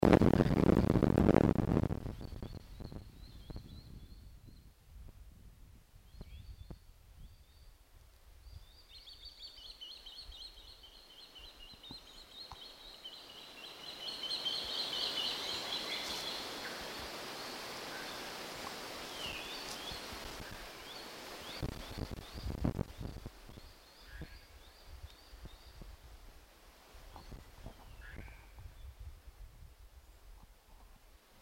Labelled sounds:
Swallow-tailed Kite (Elanoides forficatus)
- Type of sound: flight call
- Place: RN Miraflor, Esteli, Nicaragua
- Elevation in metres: 1200
- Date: 2014-07-15 09:30